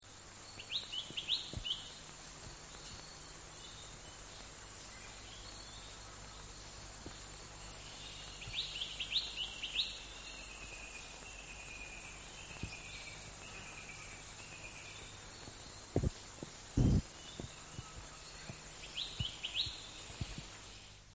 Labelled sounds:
Black-headed Apalis (Apalis melanocephala)
- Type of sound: song?
- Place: Ndundulu, Udzungwa Mts, Iringa Region, Tanzania